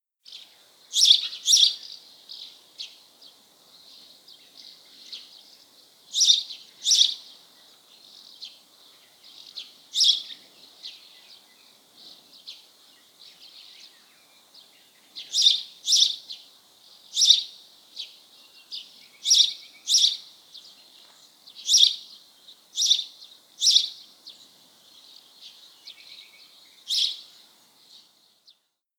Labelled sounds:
House Sparrow (Passer domesticus)
- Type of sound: song
- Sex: male
- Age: adult
- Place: Gemeinde Frauenkirchen (near Frauenkirchen), Neusiedl am See, Burgenland, Austria
- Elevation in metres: 120
- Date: 2021-06-24 06:00
- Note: unpaired single male in a Tree sparrow colony singing from a lamp post